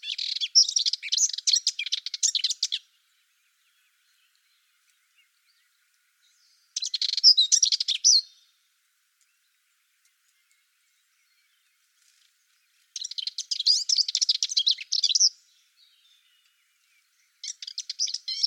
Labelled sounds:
Eastern Subalpine Warbler (Curruca cantillans)
- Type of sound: song